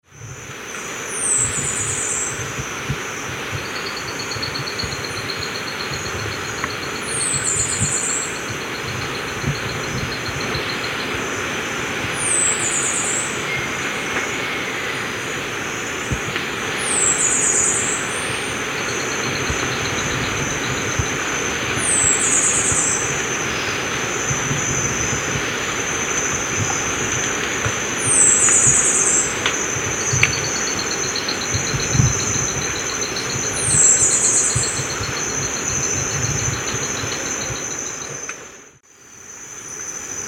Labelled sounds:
Orange-billed Sparrow (Arremon aurantiirostris)
- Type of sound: song
- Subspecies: spectabilis
- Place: Morona-Santiago: between Macas and General Proaño, Ecuador
- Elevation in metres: 1280
- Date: 1997-03-16 16:25